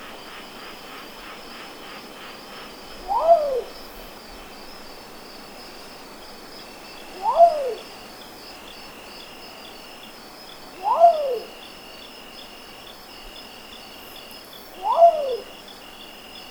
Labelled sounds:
Long-tailed Potoo (Nyctibius aethereus)
- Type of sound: canto